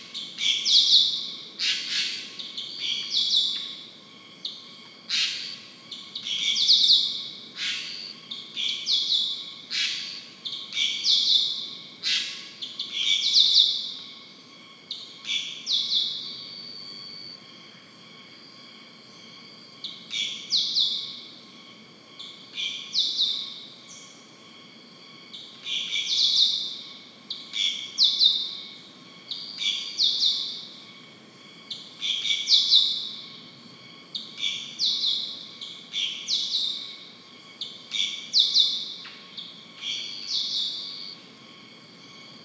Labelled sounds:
Hair-crested Drongo (Dicrurus hottentottus)
- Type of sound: call